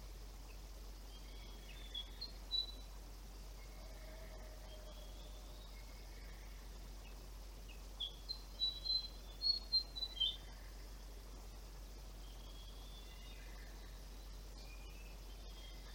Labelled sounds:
White-throated Fantail (Rhipidura albicollis)